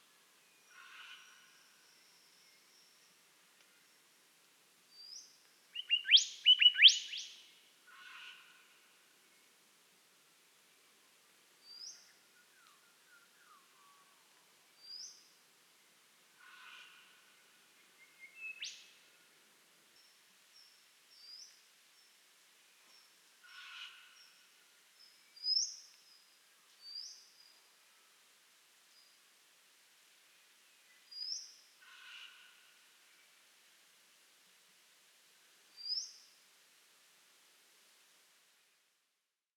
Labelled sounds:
Western Whistler (Pachycephala fuliginosa)
- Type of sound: song